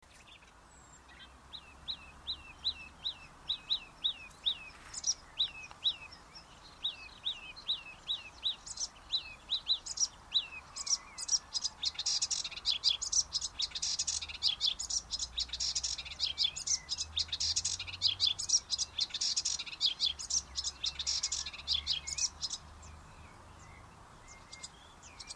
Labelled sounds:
Melodious Warbler (Hippolais polyglotta)
- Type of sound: song
- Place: Sítio de Cabanas, São Vicente, Braga, Braga, Portugal
- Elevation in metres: 150
- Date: 2020-05-14 12:06